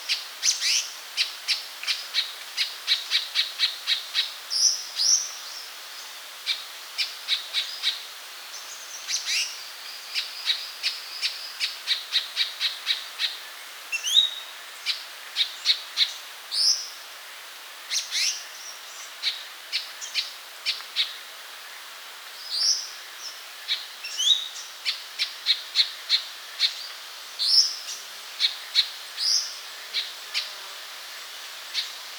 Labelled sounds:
Yellow-throated Leafbird (Chloropsis palawanensis)